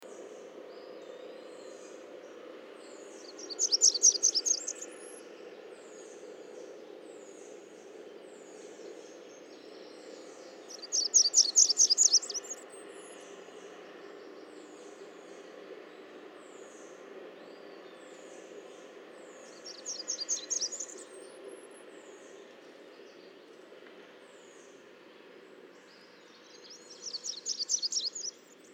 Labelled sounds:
Blackburnian Warbler (Setophaga fusca)
- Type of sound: song
- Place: Lake Cormorant, DeSoto County, Mississippi, United States
- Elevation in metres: 60
- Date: 2016-05-17 08:30
- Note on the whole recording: heard singing in tops of black willow trees. singing while foraging